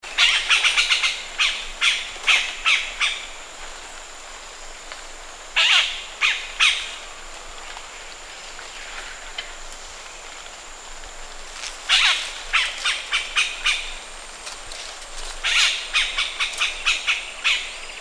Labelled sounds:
Yellow-rumped Cacique (Cacicus cela)
- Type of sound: call
- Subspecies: cela
- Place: Porto Velho, Rondônia, Brazil
- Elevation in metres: 120
- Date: 2015-11-04 10:00